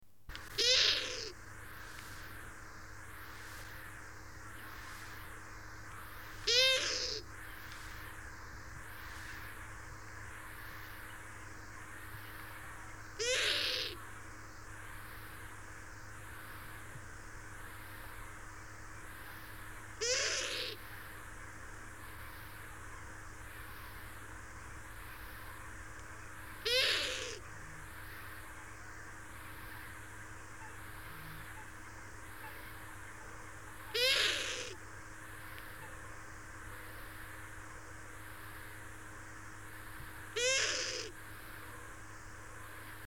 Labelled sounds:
Long-eared Owl (Asio otus)
- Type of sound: Call
- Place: Hornborgarsjön, Västergötland, Sweden
- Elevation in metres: 0
- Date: 1992-04-08 22:00
- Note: Female calling at nest